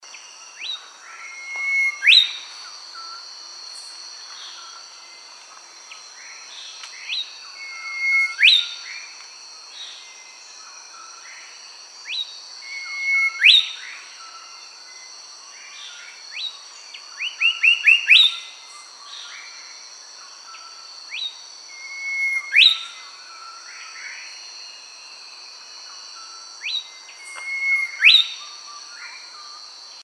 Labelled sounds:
Black-headed Whistler (Pachycephala monacha)
- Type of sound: song
- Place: Dablin Creek, Tabubil, Western Province, Papua New Guinea
- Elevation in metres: 800
- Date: 2007-06-20 06:32